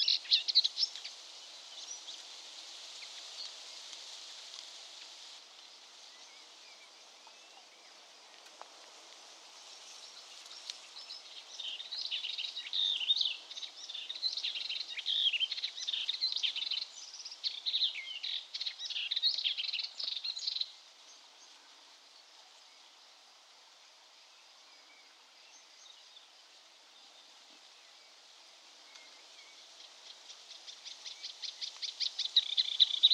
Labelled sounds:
Melodious Warbler (Hippolais polyglotta)
- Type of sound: song